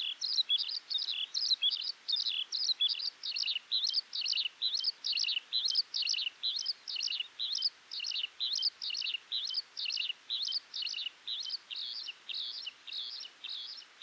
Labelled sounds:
Oriental Skylark (Alauda gulgula)
- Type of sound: song